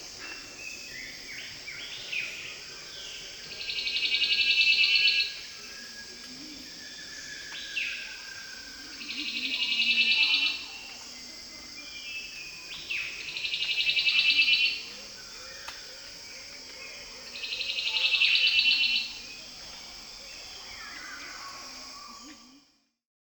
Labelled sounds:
Frilled Monarch (Arses telescopthalmus)
- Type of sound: song